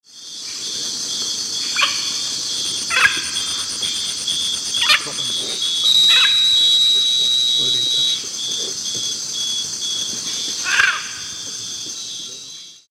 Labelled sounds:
Blue-and-yellow Macaw (Ara ararauna)
- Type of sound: flight call
- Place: Orellana: s-bank Río Napo: between Añangu and Laguna Añangu, Ecuador
- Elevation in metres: 240
- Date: 1992-09-09 17:00